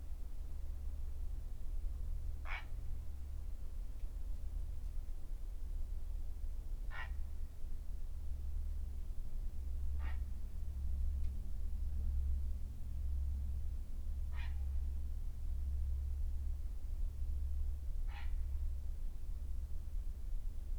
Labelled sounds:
Great Blue Heron (Ardea herodias)
- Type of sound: nocturnal flight call
- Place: Municipality Of Leamington (near Wheatley), Essex County, Ontario, Canada
- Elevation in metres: 180
- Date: 2023-06-13 01:32